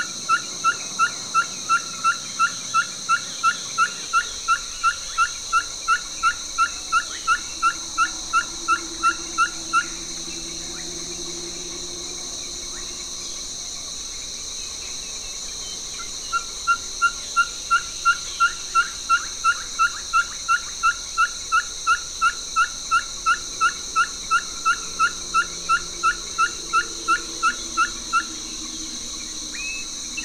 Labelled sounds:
Ferruginous Pygmy Owl (Glaucidium brasilianum)
- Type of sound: song